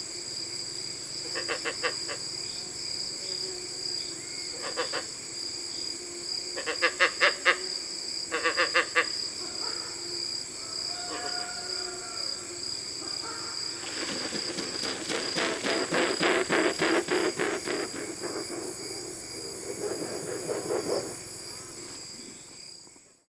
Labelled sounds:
Blyth's Hornbill (Rhyticeros plicatus)
- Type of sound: call